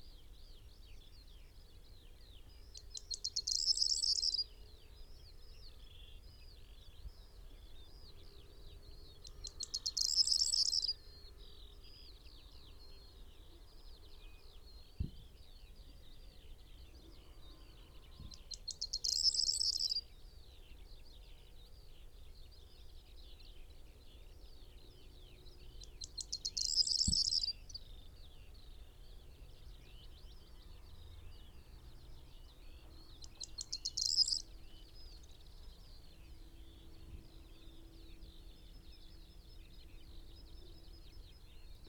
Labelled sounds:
Corn Bunting (Emberiza calandra)
- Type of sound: song